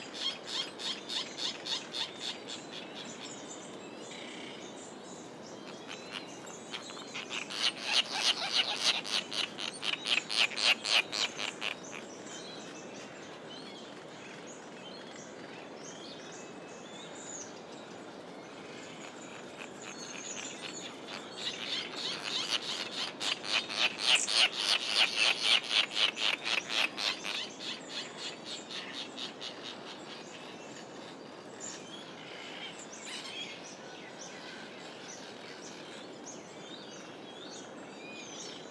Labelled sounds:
White Tern (Gygis alba)
- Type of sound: call